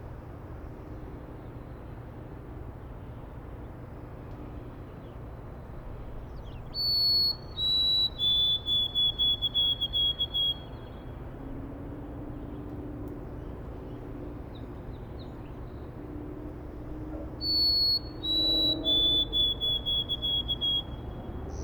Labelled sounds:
White-throated Sparrow (Zonotrichia albicollis)
- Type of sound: song